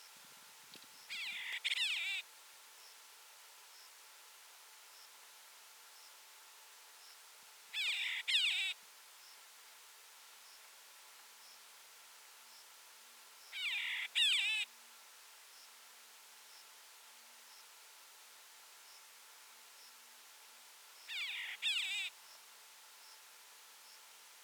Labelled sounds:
Northern Pied Babbler (Turdoides hypoleuca)
- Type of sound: call
- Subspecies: hypoleuca
- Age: adult
- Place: Nairobi National Park, Nairobi County, Kenya
- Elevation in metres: 1600
- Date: 2020-07-07 12:16
- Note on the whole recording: Bird calling from top of bush in savannah, flicks wings as it calls. Recording extracted from camera video. Amplified and high pass filter applied using Audacity